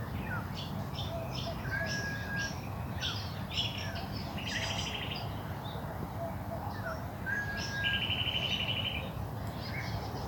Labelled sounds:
Mangrove Robin (Peneothello pulverulenta)
- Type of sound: song